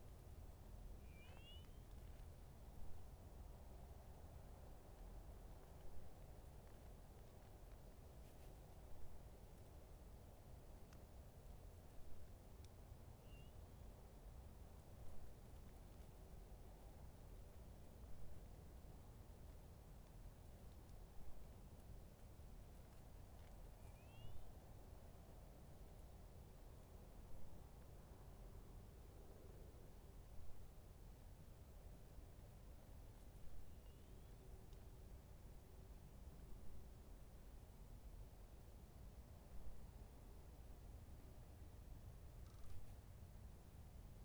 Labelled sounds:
Dupont's Lark (Chersophilus duponti)
- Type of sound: call
- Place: Timoneda d'Alfés, Lleida, Catalonia, Spain
- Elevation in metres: 190
- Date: 2023-04-03 03:00